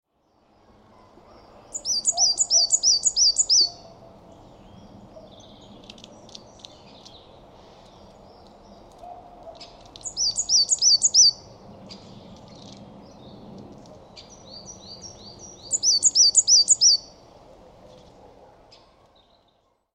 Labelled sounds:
Coal Tit (Periparus ater)
- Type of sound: song
- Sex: male
- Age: adult
- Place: Sisalde, Ames, A Coruña, Galicia, Spain
- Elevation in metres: 30
- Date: 2023-01-29 11:30